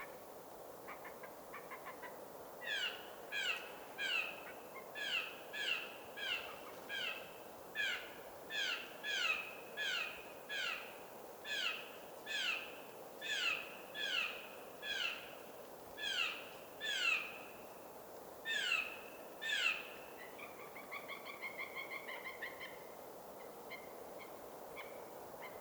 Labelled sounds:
Blue Jay (Cyanocitta cristata)
- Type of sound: call